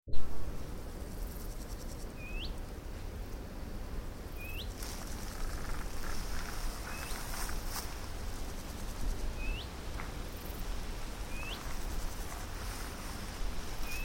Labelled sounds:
Willow Warbler (Phylloscopus trochilus)
- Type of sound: call
- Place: Évosges, Ain, Auvergne-Rhône-Alpes, France
- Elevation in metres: 900
- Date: 2019-07-08 14:00